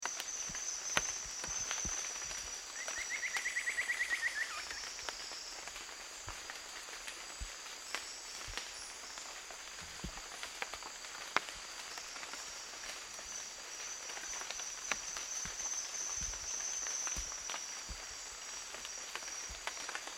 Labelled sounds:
Amazonian Barred Woodcreeper (Dendrocolaptes certhia)
- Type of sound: call
- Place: San Lorenzo (pipeline track), Loreto, Peru
- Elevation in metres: 150
- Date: 2013-06-19